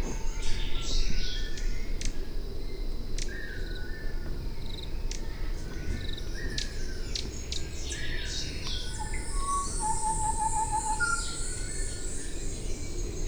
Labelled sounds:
Rufous-and-white Wren (Thryophilus rufalbus)
- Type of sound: song
- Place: Puntarenas, Costa Rica
- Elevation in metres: 1400
- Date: 2013-05-29 07:02